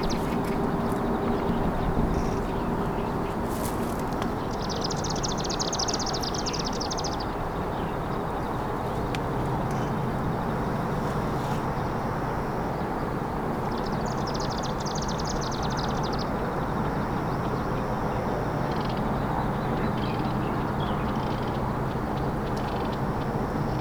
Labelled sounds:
Marsh Grassbird (Helopsaltes pryeri)
- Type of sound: song
- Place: 园博园, Beijing, Beijing, China
- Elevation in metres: 50
- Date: 2023-08-23 06:00